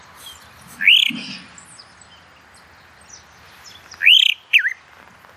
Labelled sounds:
Chalk-browed Mockingbird (Mimus saturninus)
- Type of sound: call
- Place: Taquaral de Goiás, Taquaral de Goiás, Goiás, Brazil
- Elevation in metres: 750
- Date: 2022-03-03 8:02